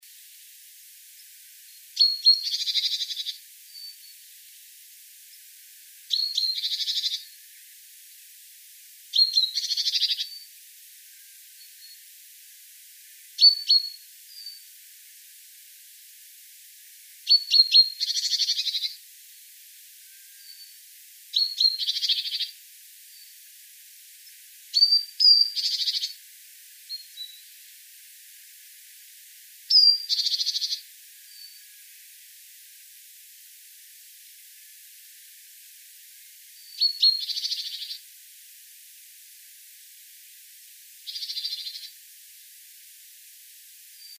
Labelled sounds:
Great Tit (Parus major)
- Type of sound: song
- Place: Beacon Hill, Northumberland, United Kingdom
- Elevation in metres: 186
- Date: 2011-01-18 10:00